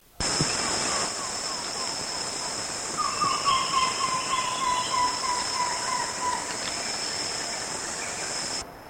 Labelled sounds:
Diard's Trogon (Harpactes diardii)
- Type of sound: song
- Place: Danum Valley, Sabah, Borneo, Malaysia